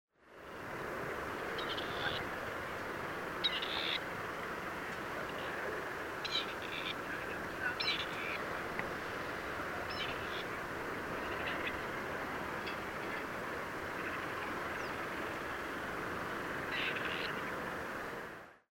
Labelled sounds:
Grey Partridge (Perdix perdix)
- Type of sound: call
- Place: Oostende-Brugge International Airport (near Oostende), West-Vlaanderen, Vlaanderen, Belgium
- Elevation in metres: 0
- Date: 2020-11-10 09:00